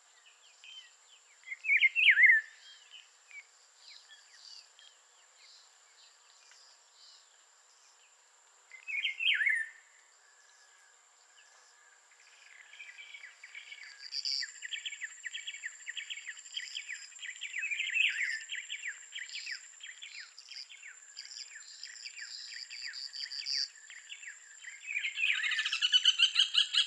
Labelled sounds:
Rufous-browed Peppershrike (Cyclarhis gujanensis)
- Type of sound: song